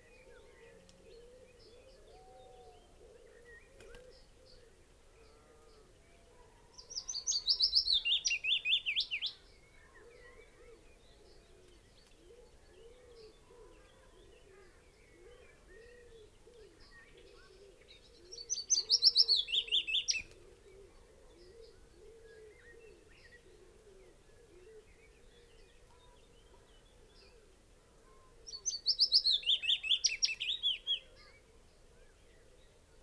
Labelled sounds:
Willow Warbler (Phylloscopus trochilus)
- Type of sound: song